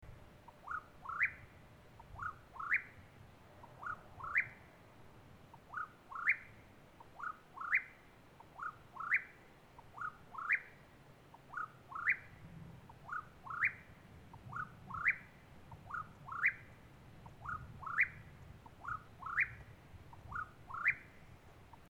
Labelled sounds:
Mexican Whip-poor-will (Antrostomus arizonae)
- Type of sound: song
- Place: Santa Fe National Forest (near Los Alamos), Los Alamos County, New Mexico, United States
- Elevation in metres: 2200
- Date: 2015-05-28 23:00
- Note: This recording was made with a Zoom H6 digital recorder using a Sennheiser MKE 600 shotgun microphone. The audio was not processed in any way other than cropping out some talking at the beginning. The bird was in an oak bush just off the road at a distance of about 10m